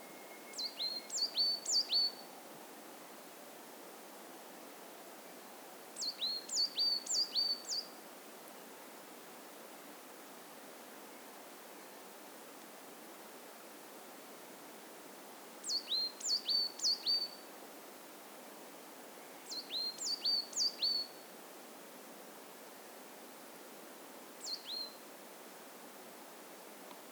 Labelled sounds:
Coal Tit (Periparus ater)
- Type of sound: song